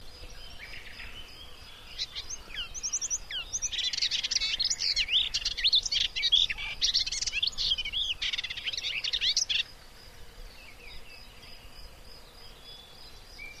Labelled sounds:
Melodious Warbler (Hippolais polyglotta)
- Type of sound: song
- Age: adult
- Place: Arrondissement de Châtellerault (near Berthegon), Vienne, Nouvelle-Aquitaine, France
- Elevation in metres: 80
- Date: 2021-04-28 12:00